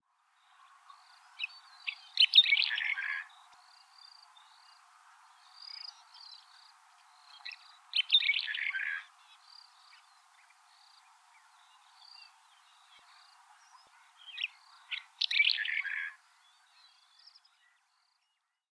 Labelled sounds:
Red-breasted Swallow (Cecropis semirufa)
- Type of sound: call
- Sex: female, male
- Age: adult
- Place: City of Matlosana (near Klerksdorp), Southern DC, North West, South Africa
- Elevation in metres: 1400
- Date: 2021-12-28 16:30
- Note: Calling from thorn trees along gravel road. Very windy and cars passing